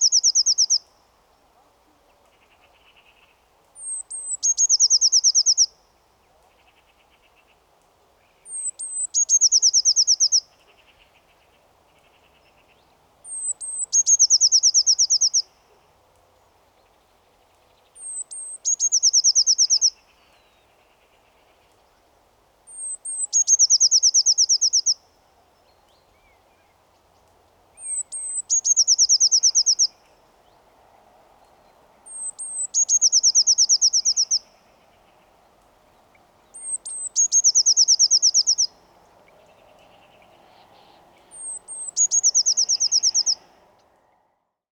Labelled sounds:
Eurasian Blue Tit (Cyanistes caeruleus)
- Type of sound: song